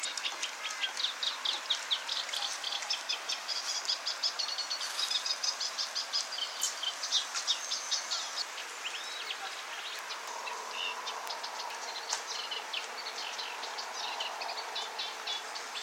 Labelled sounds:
Eurasian Reed Warbler (Acrocephalus scirpaceus)
- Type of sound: song
- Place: Estuário do Âncora, Caminha, Viana do Castelo, Portugal
- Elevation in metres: 0
- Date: 0224-03-22 17:44